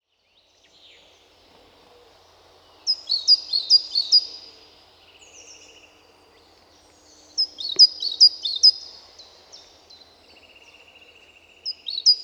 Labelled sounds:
Great Tit (Parus major)
- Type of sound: song
- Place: Dyreborg Skov, Faaborg-Midtfyn Municipality, Region of Southern Denmark, Denmark
- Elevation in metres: 10
- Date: 2023-03-31 14:00